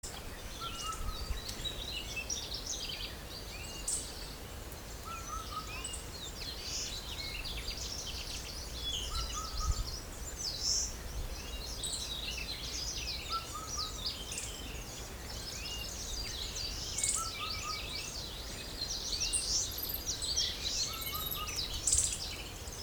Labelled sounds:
Mugimaki Flycatcher (Ficedula mugimaki)
- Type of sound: song
- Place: Khasanskiy rayon, Primorskiy kray, Russian Federation
- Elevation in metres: 130
- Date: 2016-05-13 10:00